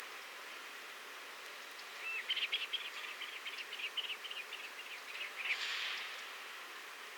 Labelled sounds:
Great Spotted Cuckoo (Clamator glandarius)
- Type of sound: nocturnal flight call
- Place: Plaça Vila VNG - Catalunya, Spain
- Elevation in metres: 20
- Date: 2022-04-03 21:40